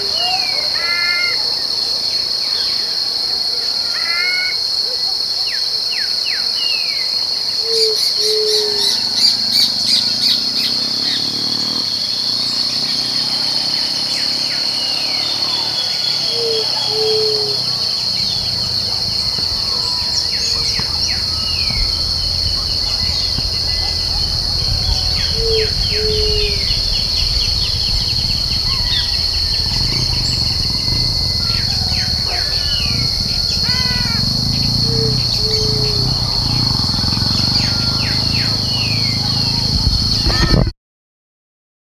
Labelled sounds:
Variable Antshrike (Thamnophilus caerulescens)
- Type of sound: song
- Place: Carlos Pellegrini, Corrientes, Argentina
- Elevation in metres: 70
- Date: 2017-03-30 07:00